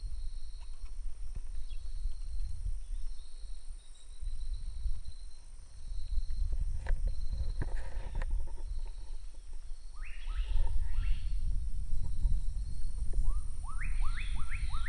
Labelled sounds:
Black-capped Donacobius (Donacobius atricapilla)
- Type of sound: duet